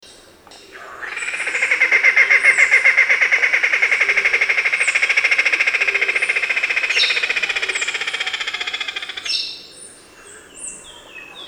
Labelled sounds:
Jamaican Lizard Cuckoo (Coccyzus vetula)
- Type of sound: call
- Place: Silver Hill Gap, St. Andrew, Jamaica
- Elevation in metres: 1100
- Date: 2016-03-16 08:30
- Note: natural vocalization; call from a bird moving at mid-height through tall, humid montane forest